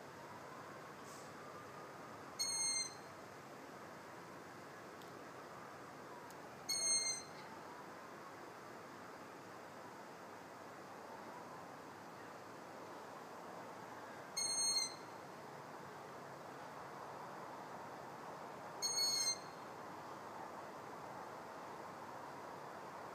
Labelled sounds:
Long-eared Owl (Asio otus)
- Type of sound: call